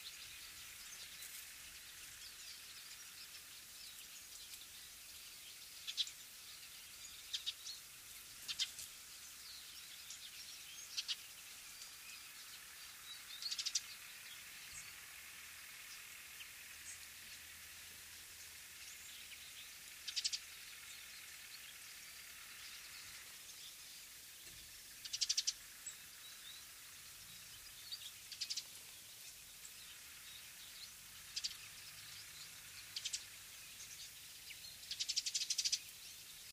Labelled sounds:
Eurasian Tree Sparrow (Passer montanus)
- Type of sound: call